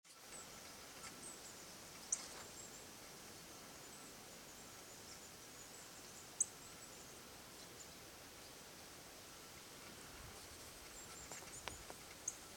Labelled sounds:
Little Bunting (Emberiza pusilla)
- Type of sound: call
- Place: Gotland, Gotlands län, Sweden
- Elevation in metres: 2
- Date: 2020-10-05 12:30